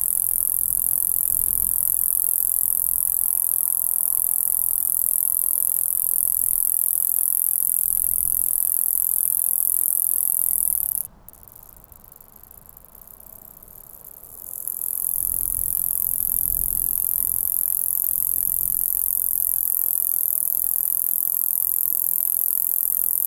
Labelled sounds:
Heath Bushcricket (Gampsocleis glabra)
- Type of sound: calling song